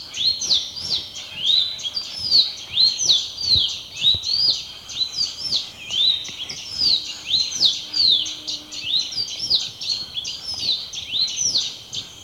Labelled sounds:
Grey-headed Warbler (Myiothlypis griseiceps)
- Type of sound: duet, song
- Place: Cerro Negro, Monagas, Venezuela
- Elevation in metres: 1200
- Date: 1994-09-02
- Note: ID certainty 100%. (Archiv. tape 9 side B track 6 seq. A)